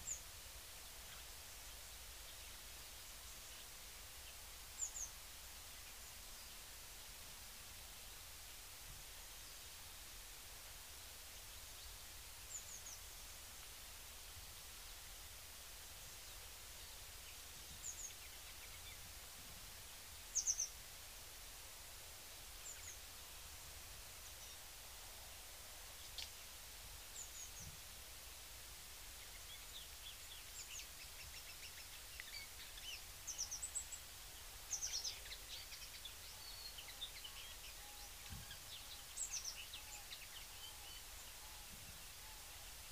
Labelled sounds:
Eurasian Blue Tit (Cyanistes caeruleus)